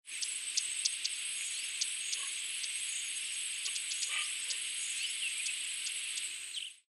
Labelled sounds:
Foxy Cisticola (Cisticola troglodytes)
- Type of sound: song
- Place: Gibe gorge area, Ethiopia
- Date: 2015-12-19 17:00